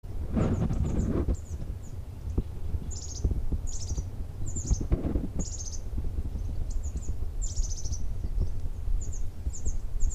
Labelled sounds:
European Serin (Serinus serinus)
- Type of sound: call
- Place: lora del río, sevilla, andalucía, Spain
- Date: 2014-01-08